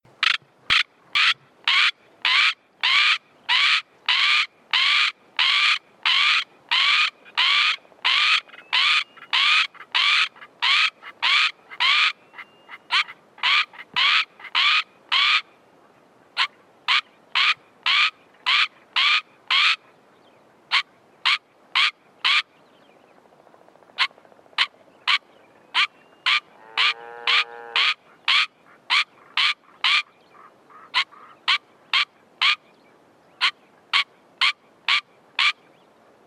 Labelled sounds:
Northern Black Korhaan (Afrotis afraoides)
- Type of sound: dawn song, song
- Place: Emthanjeni Local Municipality, Bo-Karoo, Northern Cape, South Africa
- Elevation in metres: 1300
- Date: 2020-10-15 06:30